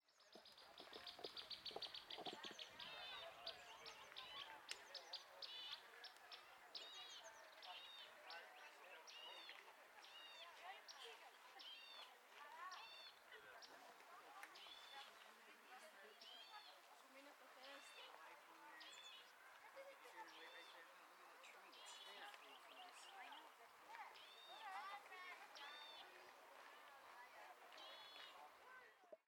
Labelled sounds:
Western Rock Nuthatch (Sitta neumayer)
- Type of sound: call
- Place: Delfi, Central Greece, Greece
- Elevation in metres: 550
- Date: 2021-10-17 12:00
- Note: 'Cat calls' after a burst of tittering notes, from bird on top of high cypress tree by main Temple at Delphi; noisy crowds of tourists further down the slope. 1000Hz / 12db High pass filter applied